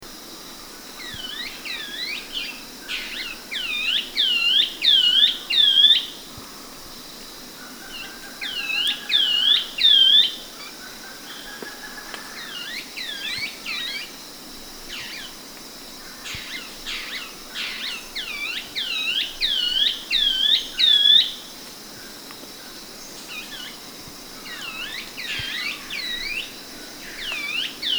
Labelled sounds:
Band-tailed Antwren (Myrmotherula urosticta)
- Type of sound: canto
- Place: RPPN Estação Veracel, Porto Seguro-BA, Bahia, Brazil
- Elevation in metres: 80
- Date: 2016-09-14 06:40
- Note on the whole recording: remarks:Macho e fêmea; habitat:Mata Atlântica; recorder:Sony PCM-M10; microphone:Sennheiser ME-066; volume setting:7.; weather:Ensolarado